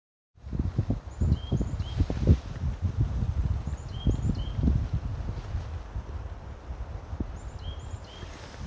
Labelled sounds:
Great Tit (Parus major)
- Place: Forest, Poland
- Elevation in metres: 128
- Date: 2022-04-02 13:30